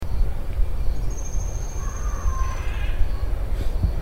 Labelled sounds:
White-wedged Piculet (Picumnus albosquamatus)
- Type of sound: song
- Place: Três Lagoas, Mato Grosso do Sul, Brazil
- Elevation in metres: 320
- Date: 2011-09-12 07:00
- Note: FNJV 29578 - Casa da Floresta